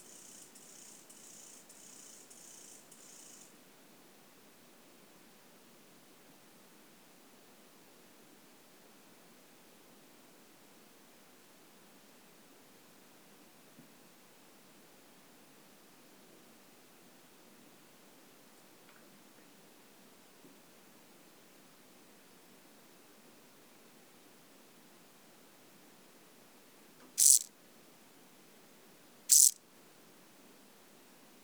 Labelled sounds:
Field Grasshopper (Chorthippus brunneus)
- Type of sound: calling song